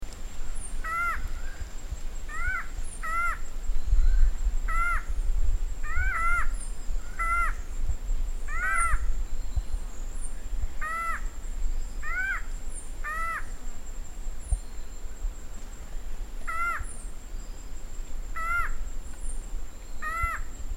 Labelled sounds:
Variable Antshrike (Thamnophilus caerulescens)
- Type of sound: call
- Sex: female, male
- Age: adult
- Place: Guaramiranga, Ceará, Brazil
- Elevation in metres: 850
- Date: 2021-10-28 16:51